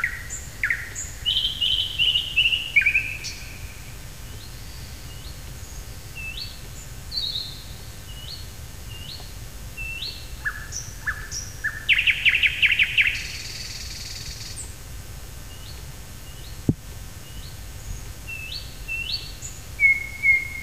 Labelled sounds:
Thrush Nightingale (Luscinia luscinia)
- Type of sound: song